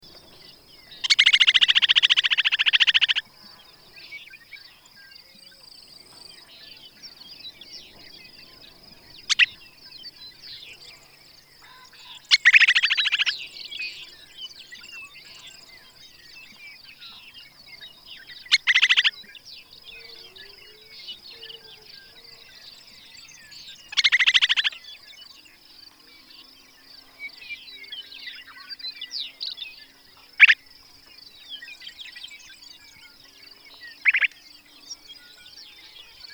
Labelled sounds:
Upland Sandpiper (Bartramia longicauda)
- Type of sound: call
- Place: Lemmon Lake Road, Grand River National Grasslands, Perkins Co., South Dakota, United States
- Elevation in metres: 720
- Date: 2012-06-10 20:30